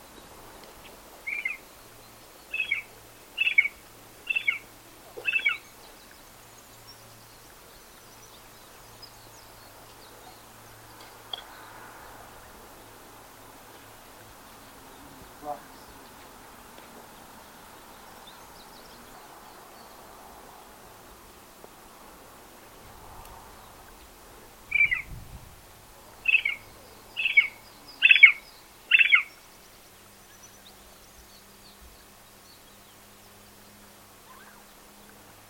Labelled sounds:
Snow Partridge (Lerwa lerwa)
- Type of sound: call
- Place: Balang Shan Pass, Sichuan, China
- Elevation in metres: 4500
- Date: 2015-06-05 09:30